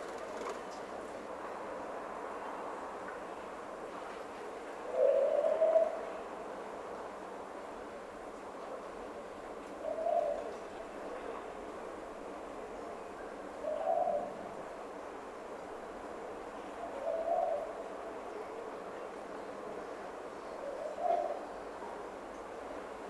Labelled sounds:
Spotted Dove (Spilopelia chinensis)